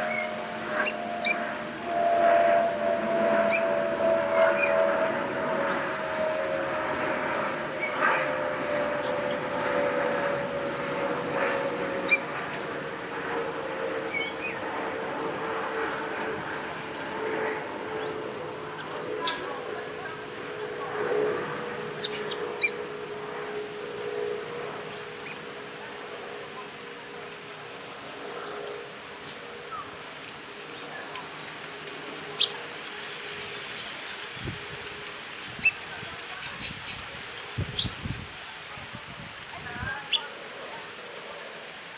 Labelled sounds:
Seven-colored Tanager (Tangara fastuosa)